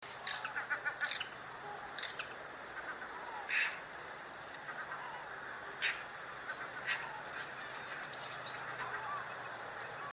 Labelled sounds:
Eurasian Magpie (Pica pica)
- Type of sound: imitating various sounds
- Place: Praia Dona Ana (near Lagos), Faro, Portugal
- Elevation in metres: 0
- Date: 2019-08-23 09:18